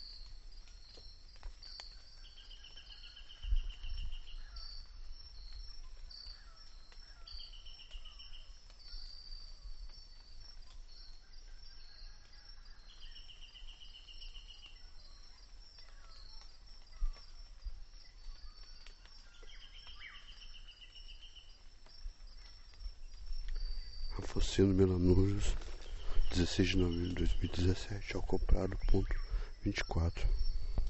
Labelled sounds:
Trilling Gnatwren (Ramphocaenus melanurus)
- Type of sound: song